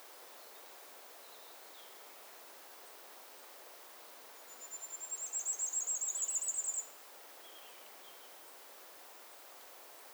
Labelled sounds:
Common Firecrest (Regulus ignicapilla)
- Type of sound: song